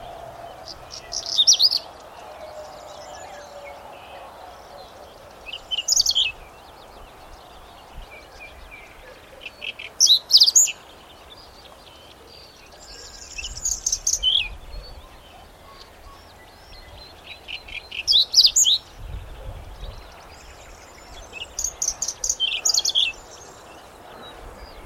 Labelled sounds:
Whinchat (Saxicola rubetra)
- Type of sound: song